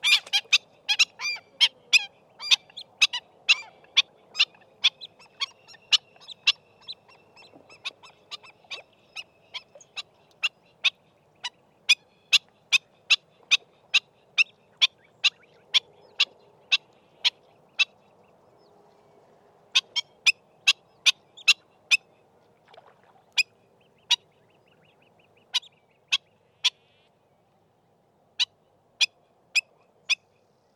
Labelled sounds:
Black-winged Stilt (Himantopus himantopus)
- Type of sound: call
- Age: adult
- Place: Makana Local Municipality (near Grahamstown), Western District, Eastern Cape, South Africa
- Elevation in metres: 600
- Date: 2021-04-24 07:00
- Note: Two birds calling from the edge of a water treatment pond in the early morning